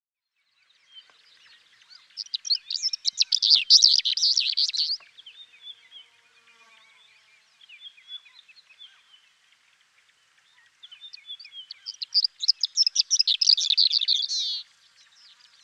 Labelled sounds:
Fawn-colored Lark (Calendulauda africanoides)
- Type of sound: song
- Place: Mahango Game reserve, Namibia
- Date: 2016-11-19 9:00